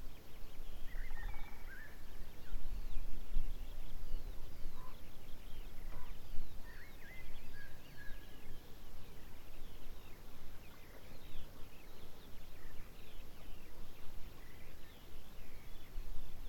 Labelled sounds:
Eurasian Skylark (Alauda arvensis)
- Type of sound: song